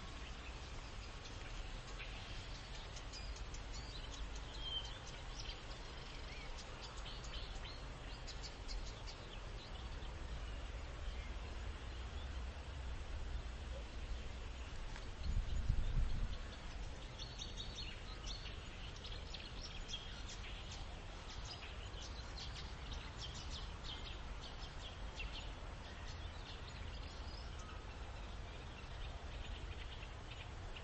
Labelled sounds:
Marsh Warbler (Acrocephalus palustris)
- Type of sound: song
- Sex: male
- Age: adult
- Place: Gmina Kęty (near Kęty), Powiat oświęcimski, Małopolskie, Poland
- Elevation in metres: 280
- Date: 2021-06-04 12:20
- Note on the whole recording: habitat: bushes near the road